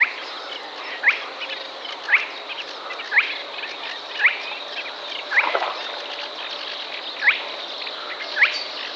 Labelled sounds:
Spotted Crake (Porzana porzana)
- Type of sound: song
- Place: Saint-Vigor-d'Ymonville, Seine-Maritime, Normandie, France
- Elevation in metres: 0
- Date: 2019-04-23 06:30